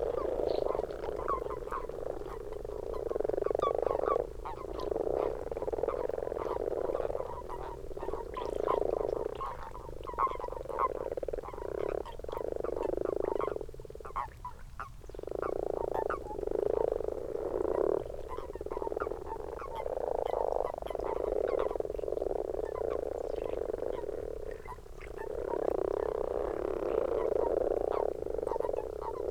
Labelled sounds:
Common Frog (Rana temporaria)
- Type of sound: advertisement call